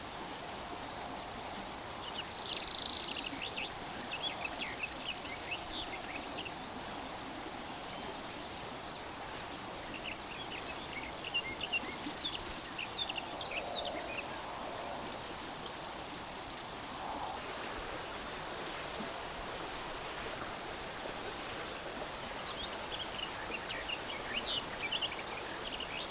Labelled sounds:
Common Grasshopper Warbler (Locustella naevia)
- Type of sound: song
- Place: Hov, Uppsala, Uppsala län, Sweden
- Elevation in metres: 30
- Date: 2021-05-31 06:44